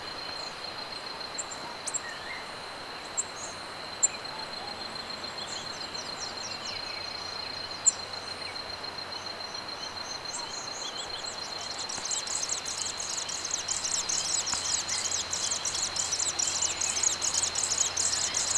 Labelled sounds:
Black-capped Tanager (Stilpnia heinei)
- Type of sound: call, song
- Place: Antioquia, Municipio de Yarumal, Vereda Corcovado, carretera entre el Alto de Ventanas y el Cedro, Finca Villa Nueva., Colombia
- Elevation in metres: 2100
- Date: 2013-05-24 06:25
- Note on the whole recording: Potrero con árboles dispersos.Reference:OHMYA _0517